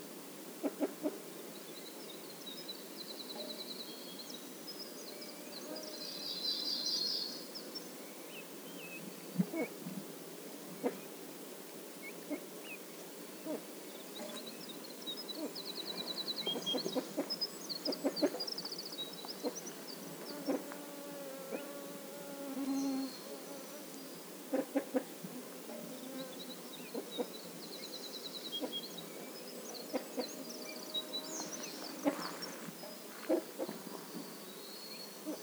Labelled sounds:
Spruce Grouse (Canachites canadensis)